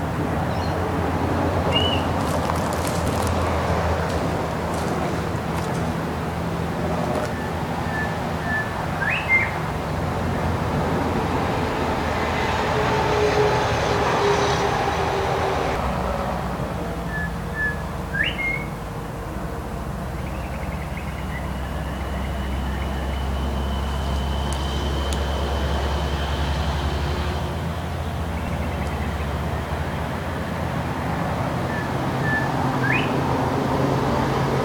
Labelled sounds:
Grey Shrikethrush (Colluricincla harmonica)
- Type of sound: call
- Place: Barden Ridge, New South Wales, Australia
- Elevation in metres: 110
- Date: 2015-12-03 10:30